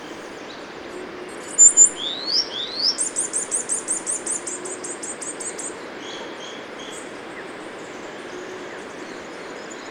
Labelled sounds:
Slate-colored Seedeater (Sporophila schistacea)
- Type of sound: song
- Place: Camino Shueller, Yulitunqui, Pozuzo, Pasco, Peru
- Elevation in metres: 1000
- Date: 2010-08-24 6:16